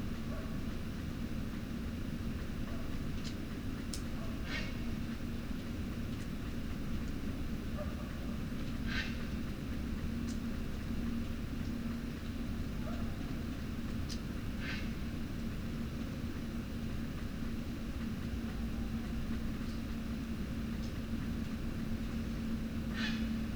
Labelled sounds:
Purple Heron (Ardea purpurea)
- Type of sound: nocturnal flight call